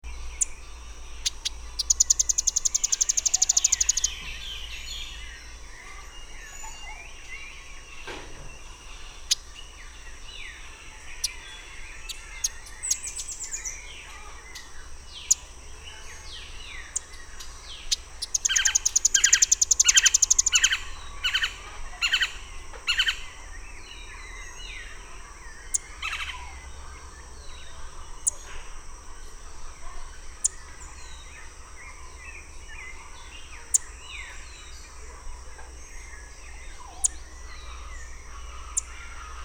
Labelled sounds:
Golden-hooded Tanager (Stilpnia larvata)
- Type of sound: call, song
- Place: El Cortijo del Lago, Santa Cruz de Yojoa, Departamento de Cortés, Honduras
- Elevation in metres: 650
- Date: 2019-07-07 07:28